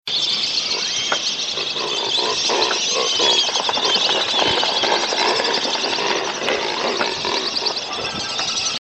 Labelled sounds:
Neotropic Cormorant (Nannopterum brasilianum)
- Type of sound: call
- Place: Rio Arenillas, Piedras, El Oro, Ecuador
- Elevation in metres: 50
- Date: 2010-08-03 10:30
- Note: The deep croaking is the Cormorant